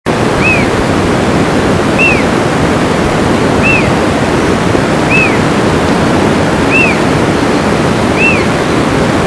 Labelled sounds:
Chilean Elaenia (Elaenia chilensis)
- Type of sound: song
- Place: Facultad de Veterinaria, Universidad de Chile, La Pintana, Santiago., Chile
- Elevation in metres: 600
- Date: 2004-11-15 00:03